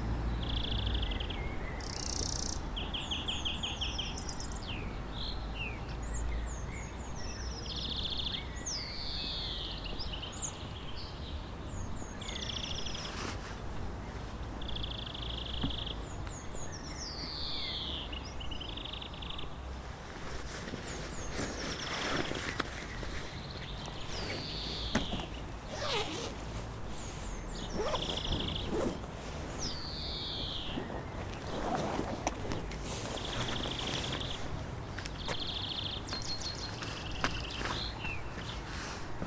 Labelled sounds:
European Greenfinch (Chloris chloris)
- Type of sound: song